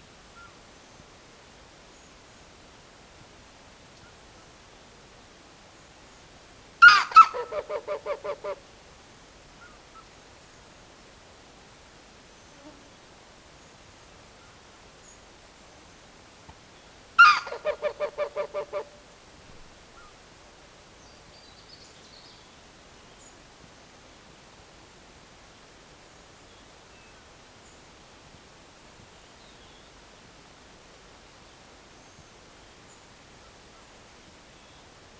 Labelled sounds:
Giant Coua (Coua gigas)